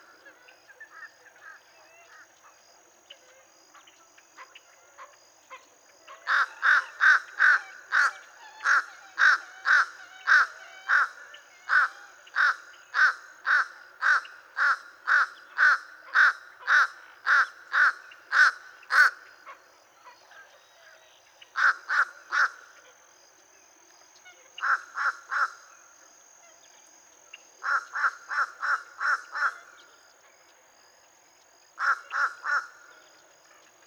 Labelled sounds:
Fish Crow (Corvus ossifragus)
- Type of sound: call